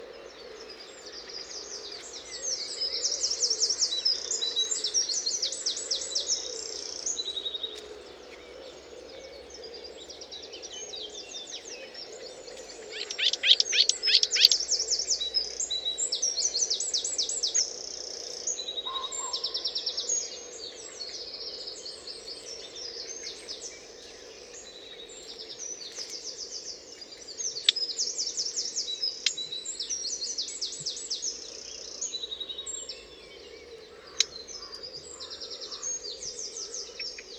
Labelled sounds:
Marsh Warbler (Acrocephalus palustris)
- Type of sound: call, nuptial calls
- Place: Gif-sur-Yvette, Essonne, Île-de-France, France
- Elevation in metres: 60
- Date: 2020-05-22 05:30